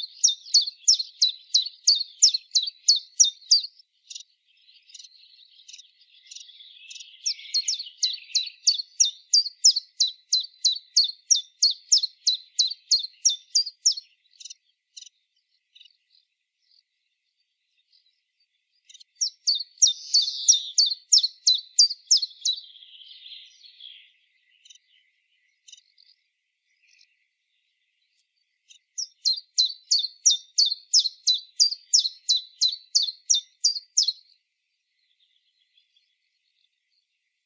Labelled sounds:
Common Chiffchaff (Phylloscopus collybita)
- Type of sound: song